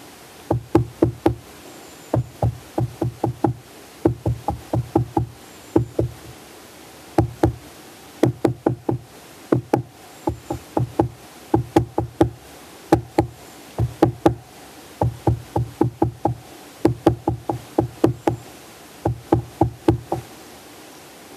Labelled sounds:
Black Woodpecker (Dryocopus martius)
- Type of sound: drumming